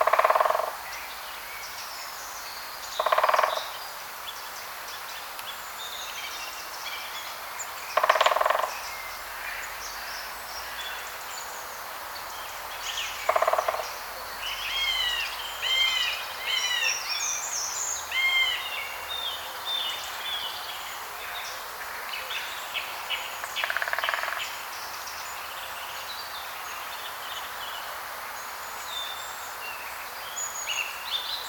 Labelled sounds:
Great Spotted Woodpecker (Dendrocopos major)